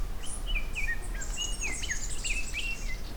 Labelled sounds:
Black-backed Grosbeak (Pheucticus aureoventris)
- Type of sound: song
- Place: Tocancipá, Cundinamarca, Colombia
- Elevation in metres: 2800
- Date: 2020-04-19 17:30
- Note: Unos días después pude ver el ave haciendo el mismo canto. Es una ave de colores amarillo y negro, similar a especies de los géneros Icterus o Anisognathus. La cabeza y cola me parecieron en su totalidad negras (vista desde el frente y debajo). El pecho es completamente amarillo. El dorso puede ser negro, pero no estoy totalmente seguro